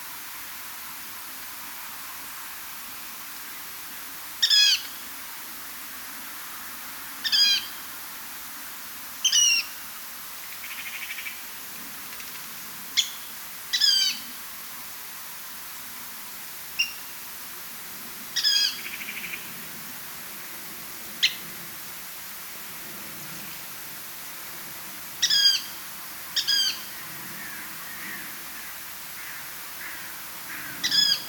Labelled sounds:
Water Rail (Rallus aquaticus)
- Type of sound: call